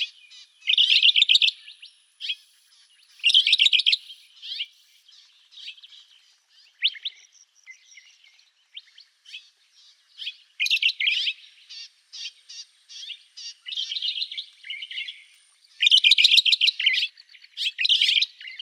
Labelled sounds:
Crissal Thrasher (Toxostoma crissale)
- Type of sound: call